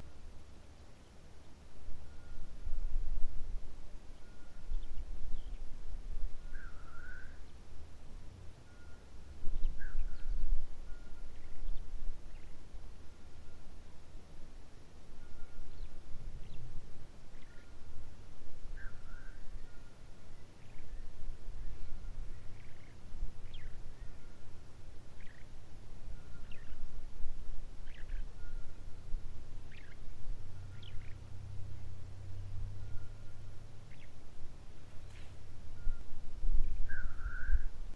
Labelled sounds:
Black Grouse (Lyrurus tetrix)